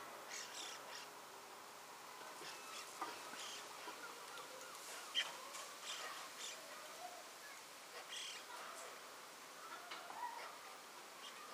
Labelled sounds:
Eurasian Magpie (Pica pica)